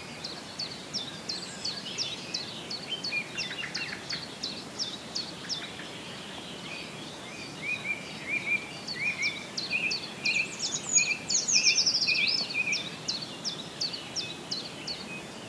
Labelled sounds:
Eurasian Treecreeper (Certhia familiaris)
- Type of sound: song